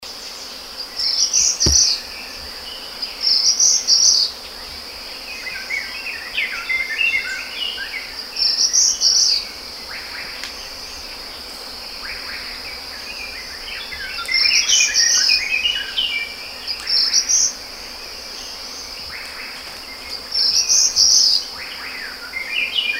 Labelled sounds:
Mountain Robin-Chat (Cossypha isabellae)
- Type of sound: song
- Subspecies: batesi
- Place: Mount Oku, Bamenda Highlands, Cameroon
- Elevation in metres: 2300
- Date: 2012-04-05